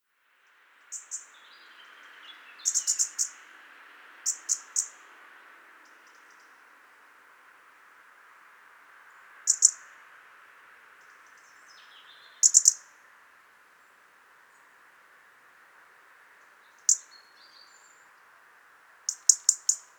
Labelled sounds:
European Robin (Erithacus rubecula)
- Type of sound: call
- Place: Migliarino, Pisa, Toscana, Italy
- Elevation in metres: 0
- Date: 2012-10-21 05:30